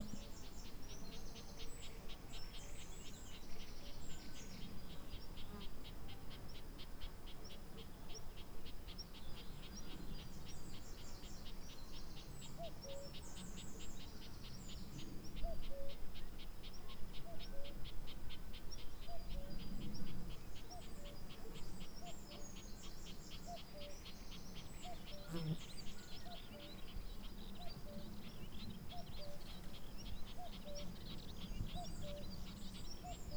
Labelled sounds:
Red-backed Shrike (Lanius collurio)
- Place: Cotelo, Portugal
- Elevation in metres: 1000
- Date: 2022-06-16 09:18